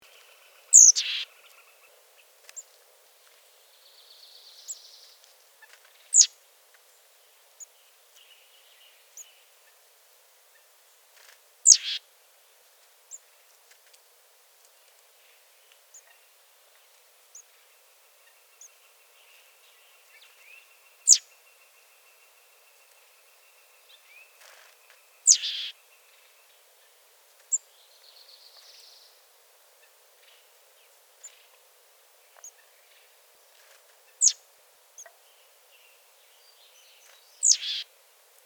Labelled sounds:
Mexican Chickadee (Poecile sclateri)
- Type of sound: call
- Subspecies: eidos
- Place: Barfoot Junction, Cochise Co., Arizona, United States
- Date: 2009-05-20 06:15
- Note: various call types from an individual part of a small flock